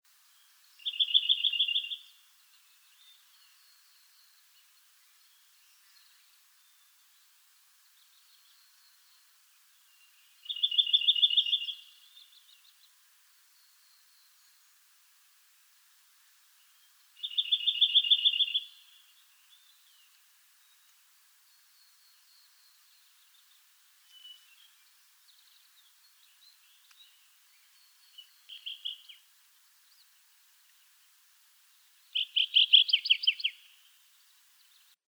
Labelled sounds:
Olive Warbler (Peucedramus taeniatus)
- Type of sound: song
- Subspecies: arizonae
- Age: adult
- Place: Hannagan Meadow region, Greenlee County, Arizona, United States
- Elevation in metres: 2600
- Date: 2020-05-28 11:32
- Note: not seen except as naked eye shape; 20 m up in tall conifers, flying about 50 m to a tree farther away, and changing song types briefly, then flying back and going quiet; along P Bar trail